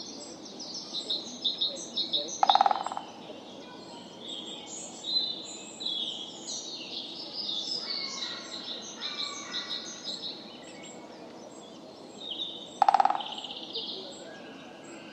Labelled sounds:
Great Spotted Woodpecker (Dendrocopos major)
- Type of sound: drumming